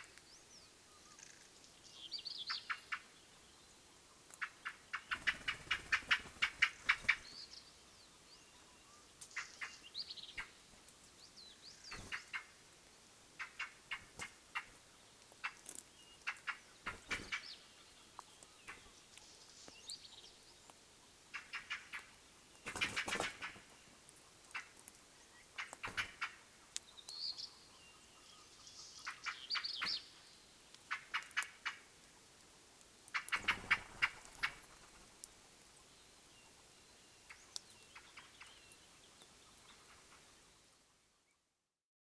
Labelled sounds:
Common Blackbird (Turdus merula)
- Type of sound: call